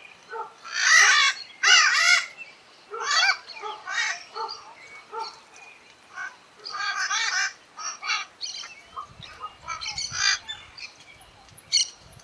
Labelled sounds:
Red-shouldered Macaw (Diopsittaca nobilis)
- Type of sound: song